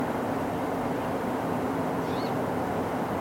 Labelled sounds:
Brambling (Fringilla montifringilla)
- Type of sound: nocturnal flight call
- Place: Saint-Ouen, commune française de la Seine-Saint-Denis, France
- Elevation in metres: 40
- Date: 2021-10-27 06:00